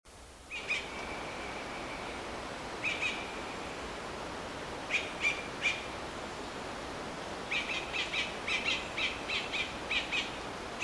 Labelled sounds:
Southern Mountain Cacique (Cacicus chrysonotus)
- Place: Vereda Carrizal, Sisavita, Colombia
- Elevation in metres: 2380
- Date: 2002-03-25